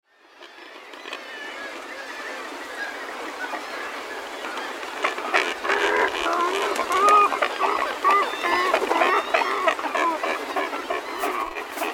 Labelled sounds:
European Shag (Gulosus aristotelis)
- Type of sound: call
- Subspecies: aristotelis
- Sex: female, male
- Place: Hornøya, Vardø, Varanger, Finnmark, Norway
- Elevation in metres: 30
- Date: 2016-04-03 10:00
- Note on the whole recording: Stereo rec, season start, mating, nestbuilding and egglaying birds. Male brings nest material to female